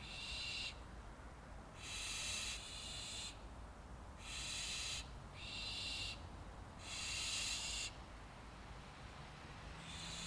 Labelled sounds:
Western Barn Owl (Tyto alba)